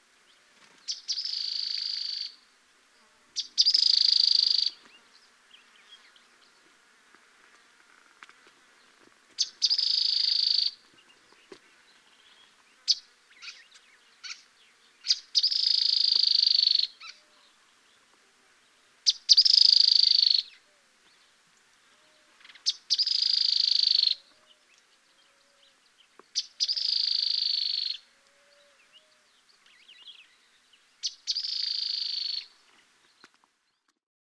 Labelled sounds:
Namaqua Warbler (Phragmacia substriata)
- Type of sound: song